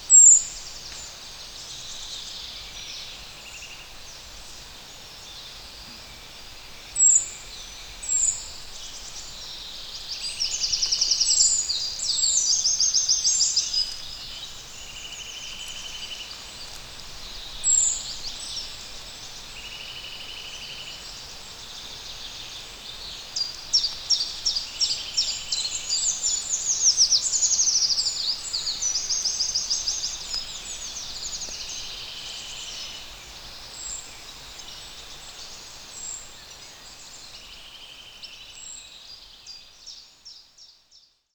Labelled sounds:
Eurasian Treecreeper (Certhia familiaris)